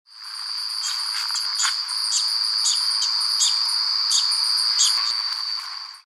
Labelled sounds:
Magnolia Warbler (Setophaga magnolia)
- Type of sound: call
- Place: Rio Manzinga, Orizaba, Mexico
- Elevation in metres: 1000
- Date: 2016-02-29 16:30